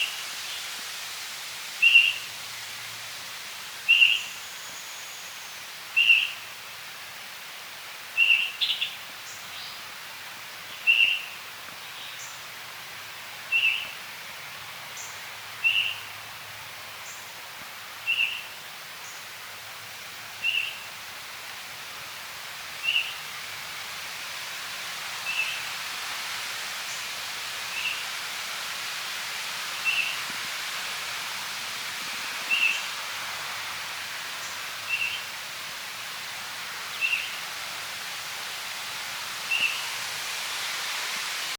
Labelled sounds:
Summer Tanager (Piranga rubra)